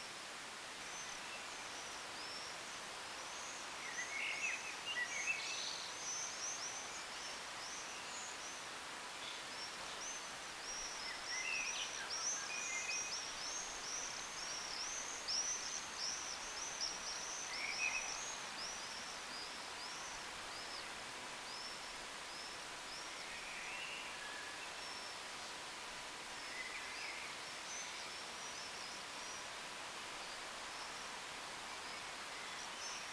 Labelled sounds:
Common Swift (Apus apus)